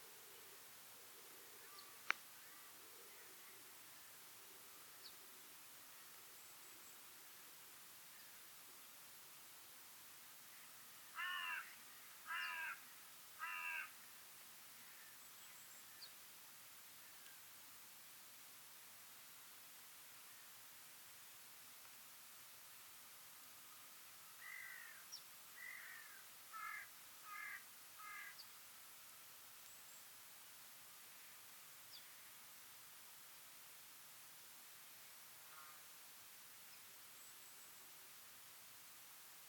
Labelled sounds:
Ortolan Bunting (Emberiza hortulana)
- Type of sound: flight call